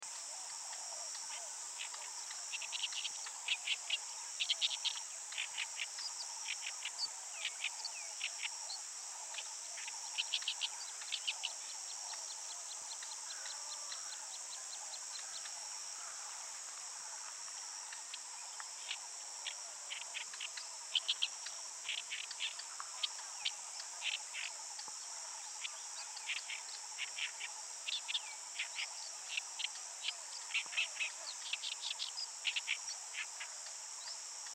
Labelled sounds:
Oriental Reed Warbler (Acrocephalus orientalis)
- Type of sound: song
- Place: Kiat Ngong wetland, Laos
- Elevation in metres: 150
- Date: 2008-12-20 06:00